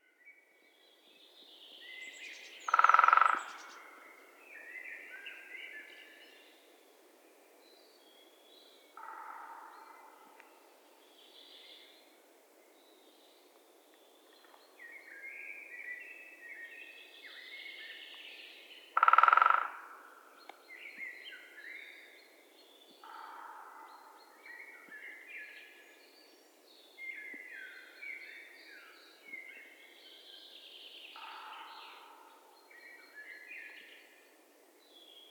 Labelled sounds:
Great Spotted Woodpecker (Dendrocopos major)
- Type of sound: alarm call, call, drumming
- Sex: male
- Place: Uelzen (near Hanstedt), Niedersachsen, Germany
- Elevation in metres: 120
- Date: 2021-04-03 19:34
- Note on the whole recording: Two birds were drumming, one uttered call and alarm call as well: drumming first bird: 00:02.5, 00:18.9, 00:40.5 drumming second bird: 00:08.9, 00:23.0, 00:31.0, 00:42.8, 01:35.2 alarm call first bird: 00:54,2, 01:18,8 wing beats while flying first bird: 01:08.4 call first bird: 01:13.8